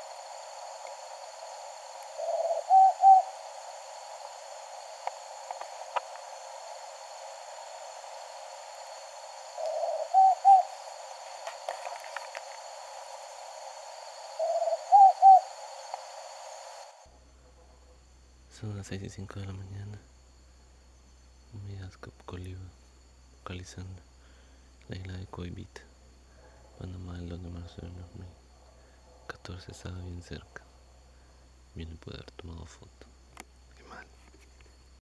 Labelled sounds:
Tropical Screech Owl (Megascops choliba)
- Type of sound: song